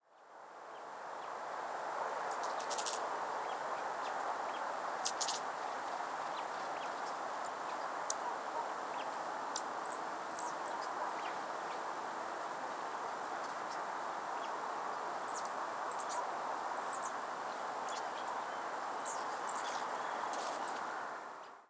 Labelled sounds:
Grassland Yellow Finch (Sicalis luteola)
- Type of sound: call
- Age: adult
- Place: Tranque La Cadellada, Batuco, Región Metropolitana, Chile
- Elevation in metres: 480
- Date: 2023-06-12 08:00
- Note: ZO040001 - Chirihue - Llamadas.wav